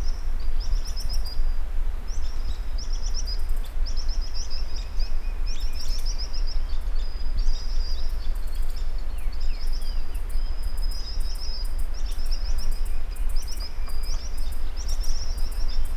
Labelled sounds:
Swallow-winged Puffbird (Chelidoptera tenebrosa)
- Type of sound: song